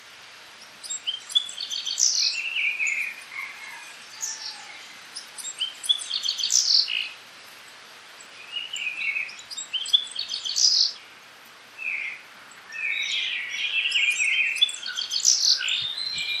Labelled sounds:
Purple-throated Euphonia (Euphonia chlorotica)
- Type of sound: song
- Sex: male
- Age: adult
- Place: Reserva do Setor Sítio de Recreio Caraíbas-Goiânia, Goiás, Brazil
- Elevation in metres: 750
- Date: 2022-09-05 10:14